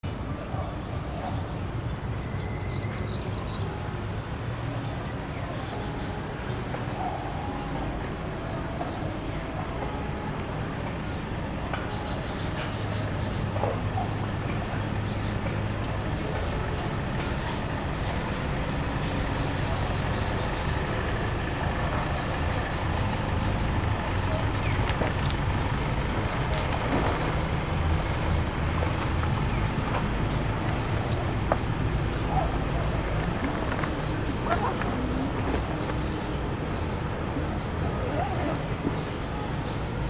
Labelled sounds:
Scarlet-backed Flowerpecker (Dicaeum cruentatum)
- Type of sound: call
- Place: Lăk, Đắk Lắk, Vietnam
- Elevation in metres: 500
- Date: 2015-12-27 08:00